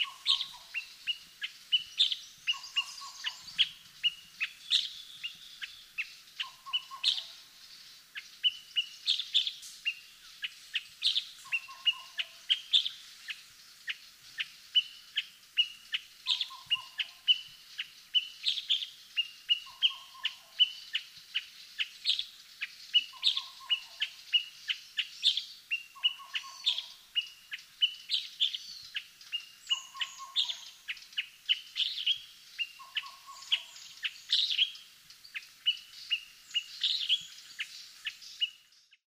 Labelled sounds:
Malagasy Bulbul (Hypsipetes madagascariensis)
- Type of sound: call